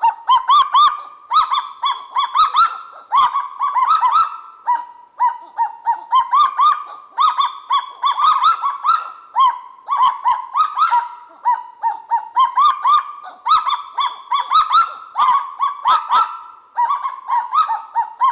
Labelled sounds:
Kagu (Rhynochetos jubatus)
- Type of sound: song